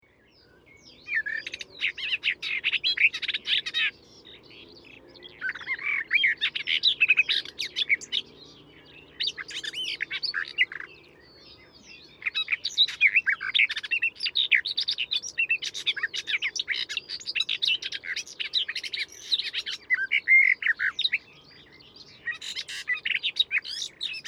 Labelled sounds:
Barred Warbler (Curruca nisoria)
- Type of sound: song
- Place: Dillingen a.d.Donau (near Dillingen), Bavarian Swabia, Bavaria, Germany
- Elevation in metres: 440
- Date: 2015-07-12 08:00